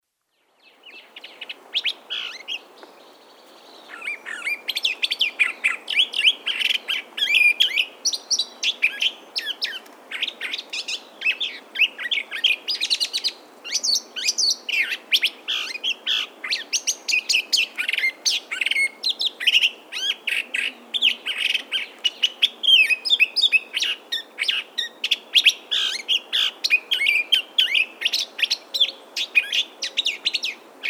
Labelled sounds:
Curve-billed Thrasher (Toxostoma curvirostre)
- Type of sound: song
- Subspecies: oberholseri
- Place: Edinburg, Hidalgo, Texas, United States
- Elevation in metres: 20
- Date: 2017-04-26 08:30
- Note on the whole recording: Natural song from a bird perched in crown of mesquite about 4m up in Prosopis-dominated open South Texas brushland